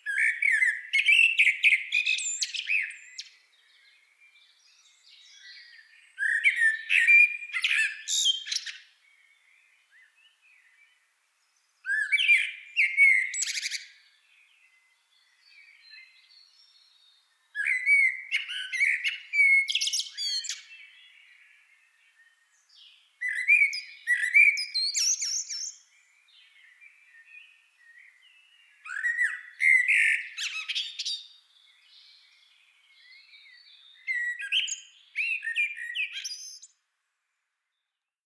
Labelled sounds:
Common Blackbird (Turdus merula)
- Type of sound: song